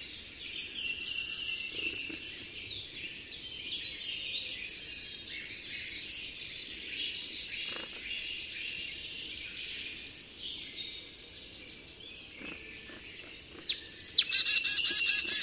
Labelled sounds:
Marsh Tit (Poecile palustris)
- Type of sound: song